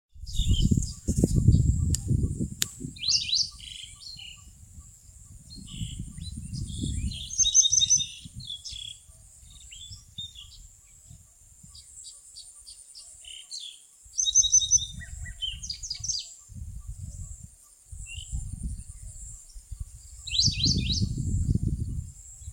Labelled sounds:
White-browed Wagtail (Motacilla maderaspatensis)
- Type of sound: song
- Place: Jakh, Bhandara, Maharashtra, India
- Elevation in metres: 240
- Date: 2016-09-07 08:00